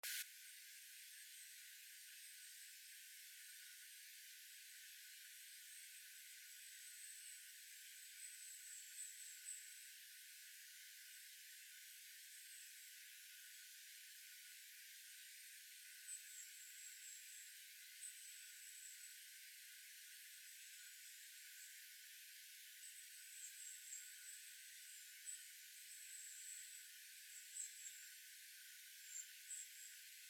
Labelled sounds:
Long-tailed Tit (Aegithalos caudatus)
- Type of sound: call
- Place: Siebentischwald, Augsburg, Bavarian Swabia, Bavaria, Germany
- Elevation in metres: 500
- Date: 2017-11-08 11:30